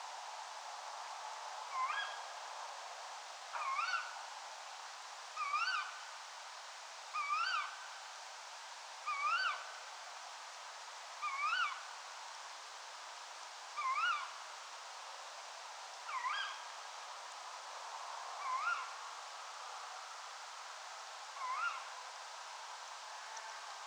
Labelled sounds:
Tawny Owl (Strix aluco)
- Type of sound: call
- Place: Augan, Morbihan, Bretagne, France
- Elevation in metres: 90
- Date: 2020-08-24 01:00